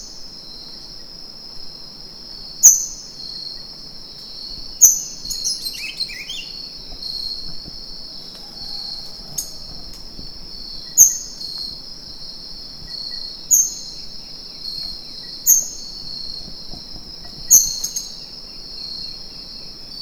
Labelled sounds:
Buff-throated Saltator (Saltator maximus)